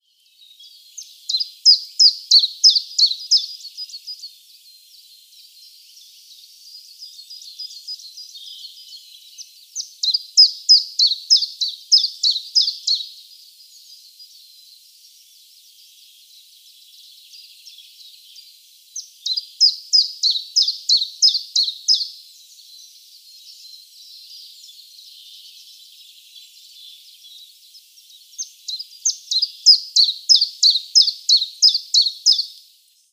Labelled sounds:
Common Chiffchaff (Phylloscopus collybita)
- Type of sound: song
- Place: Riesewohld, Dithmarschen, Schleswig-Holstein, Germany
- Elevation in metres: 17
- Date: 2008-04-10